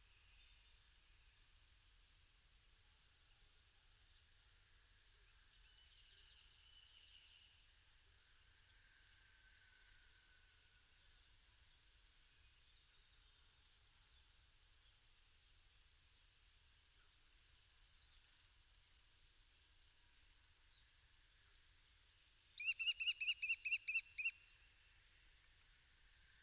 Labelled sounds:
American Kestrel (Falco sparverius)
- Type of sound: call